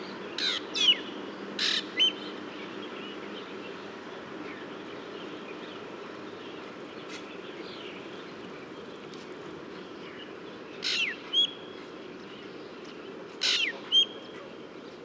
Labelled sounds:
Black Drongo (Dicrurus macrocercus)
- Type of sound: song
- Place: Jiji Wuchang Temple, Taiwan
- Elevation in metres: 240
- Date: 2020-10-21 07:30